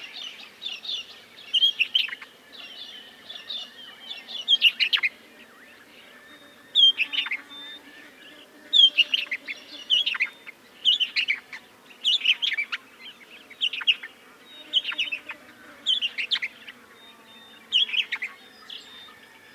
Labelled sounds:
Red-rumped Parrot (Psephotus haematonotus)